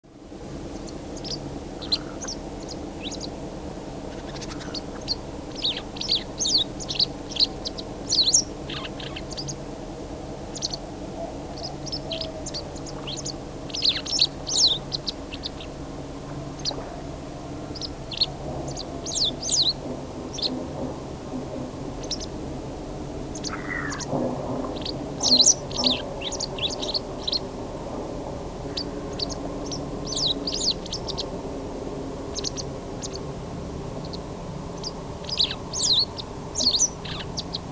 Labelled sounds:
White Wagtail (Motacilla alba)
- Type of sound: autumn singing
- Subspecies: alba
- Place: Zvenigovsky District, Respublika Mariy El, Russian Federation
- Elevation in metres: 50
- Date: 2019-09-11 06:00